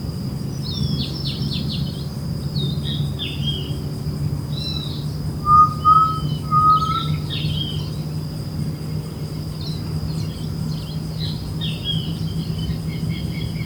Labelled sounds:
Undulated Tinamou (Crypturellus undulatus)
- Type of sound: song